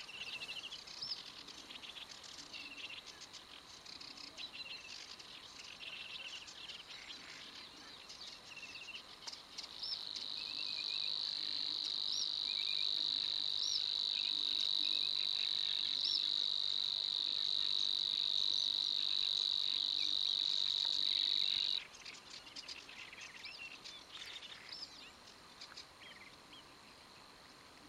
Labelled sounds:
Savi's Warbler (Locustella luscinioides)
- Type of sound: song